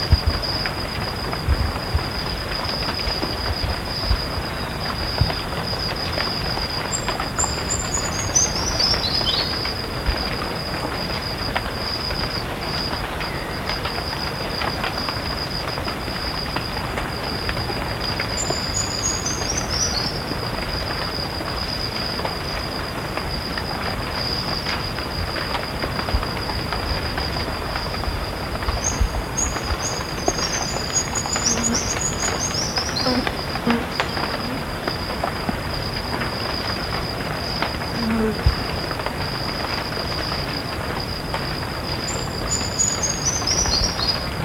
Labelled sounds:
Rufous Fantail (Rhipidura rufifrons)